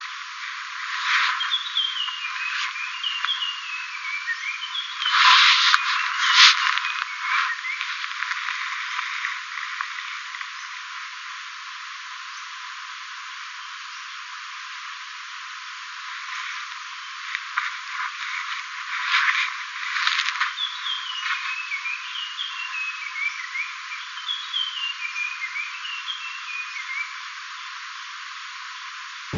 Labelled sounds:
Puff-throated Babbler (Pellorneum ruficeps)
- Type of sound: song
- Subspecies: deignani
- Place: Lao Cai, Vietnam
- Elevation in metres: 160
- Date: 2009-04-08 05:00